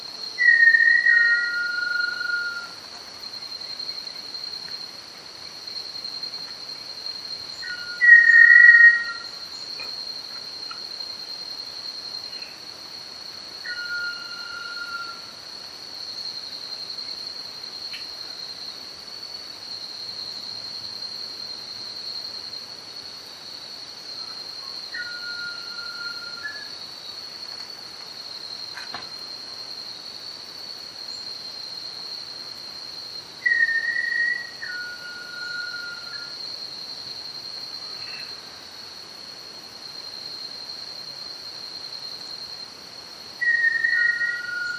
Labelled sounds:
Little Tinamou (Crypturellus soui)
- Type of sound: song
- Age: adult
- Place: Goiânia, Goiás, Fazenda Lageado, Brazil
- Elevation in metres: 900
- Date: 2021-06-11 8:05